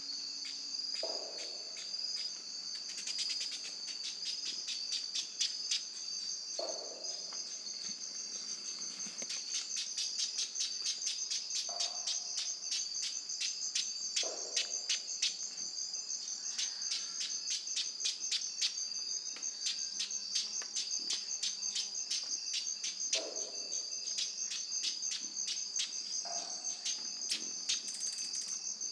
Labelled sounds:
Wedge-billed Woodcreeper (Glyphorynchus spirurus)
- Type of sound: call
- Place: Manaus, Amazonas, Brazil
- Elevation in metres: 100
- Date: 2013-07-09 09:00